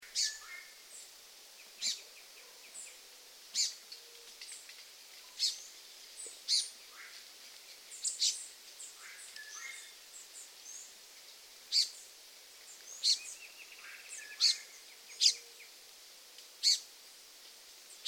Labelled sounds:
Red-legged Honeycreeper (Cyanerpes cyaneus)
- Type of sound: call
- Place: Fazenda Rio Vermelho, Rio Bonito, RJ, Brazil
- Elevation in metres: 80
- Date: 2020-08-02 11:37